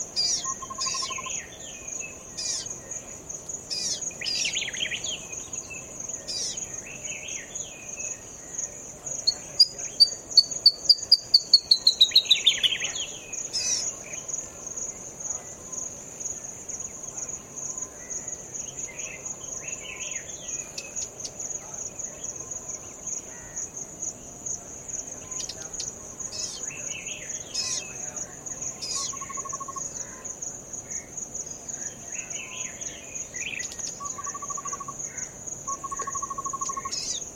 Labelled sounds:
Olive Sunbird (Cyanomitra olivacea)
- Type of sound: call, song
- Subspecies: changamwensis
- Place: Sandarusi House, Tiwi, Kwale, South Coast, Kenya
- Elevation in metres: 10
- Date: 2012-10-26 07:00
- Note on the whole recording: Mainly calling sound with one single song sound. Common along the coastal thickets and adjacent gardens